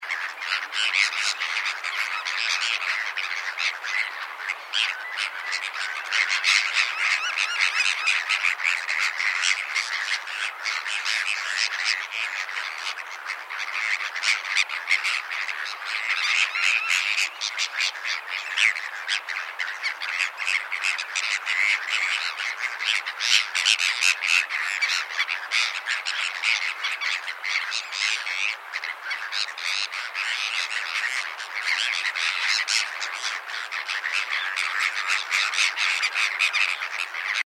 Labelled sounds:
Bonaparte's Gull (Chroicocephalus philadelphia)
- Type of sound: call
- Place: Cape May NJ, United States
- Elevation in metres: 0
- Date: 2010-03-09
- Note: Flock of about 30 on a sandbar